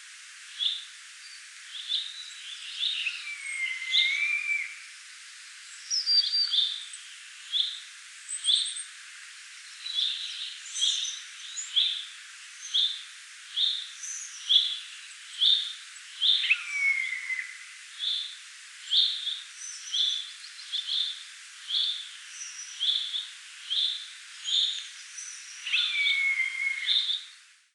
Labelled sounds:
Siberian Jay (Perisoreus infaustus)
- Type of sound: alarm call
- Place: Tromsdalen, Verdal, Nord-Trøndelag, Norway
- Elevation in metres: 260
- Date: 2015-05-18 06:00